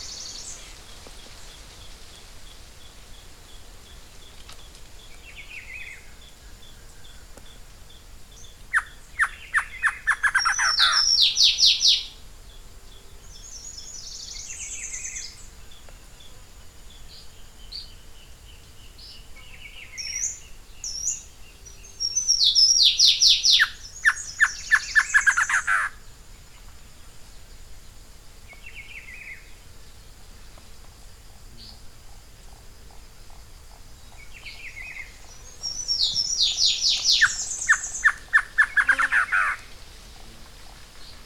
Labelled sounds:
Silvery-cheeked Antshrike (Sakesphorus cristatus)
- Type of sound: song